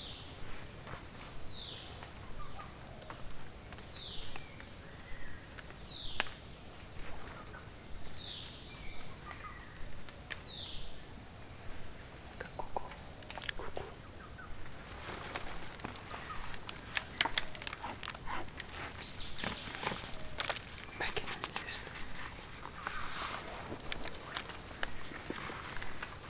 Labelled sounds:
Orange-breasted Trogon (Harpactes oreskios)
- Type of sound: song